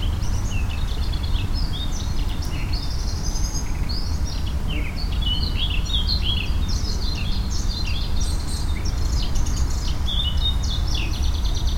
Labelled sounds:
Eurasian Blackcap (Sylvia atricapilla)
- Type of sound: song